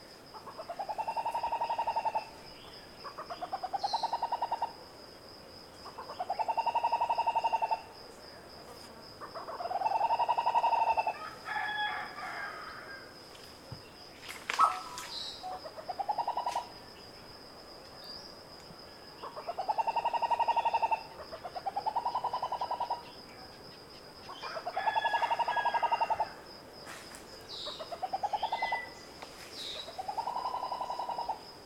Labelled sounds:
Western Plantain-eater (Crinifer piscator)
- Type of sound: song
- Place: Kataba1 (near Kafountine), Bignona, Ziguinchor Region, Senegal
- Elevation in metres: 10
- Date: 2023-12-12 11:00